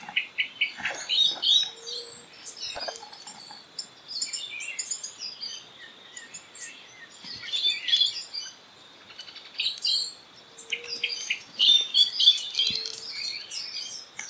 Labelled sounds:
Blacksmith Thrush (Turdus subalaris)
- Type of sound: song
- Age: adult
- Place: Goiânia, Goiás, Fazenda Lageado, Brazil
- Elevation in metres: 900
- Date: 2021-07-13 7:22